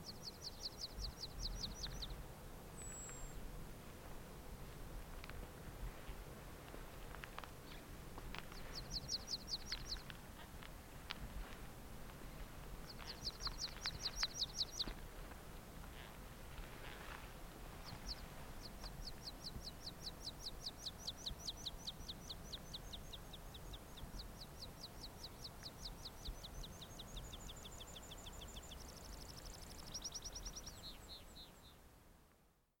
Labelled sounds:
Meadow Pipit (Anthus pratensis)
- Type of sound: song